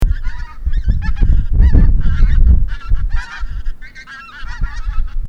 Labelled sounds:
Pink-footed Goose (Anser brachyrhynchus)
- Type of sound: flight call
- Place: Great Britain (near Holbeach Saint Matthews), Lincolnshire, England, United Kingdom
- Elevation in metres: 0
- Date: 2019-11-25 08:30
- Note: Flight calls from small flock over farmland behind sea wall